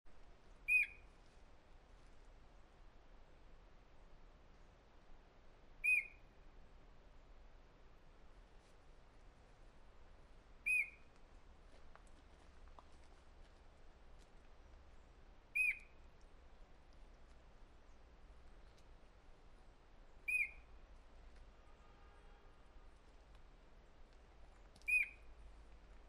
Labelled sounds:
Oxapampa Antpitta (Grallaria centralis)
- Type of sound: call
- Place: Satipo, Satipo, Junín, Peru
- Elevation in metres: 1100
- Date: 2016-08-03 11:30
- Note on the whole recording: Same individual as in XC350362, XC350363, XC350364 and XC350366